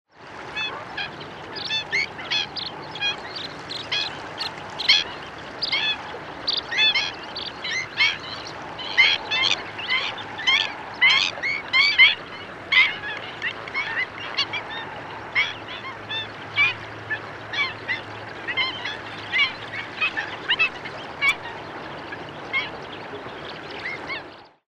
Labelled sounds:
Black-winged Stilt (Himantopus himantopus)
- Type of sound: call
- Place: Walvisbay area, Namibia
- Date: 2016-11-08 16:00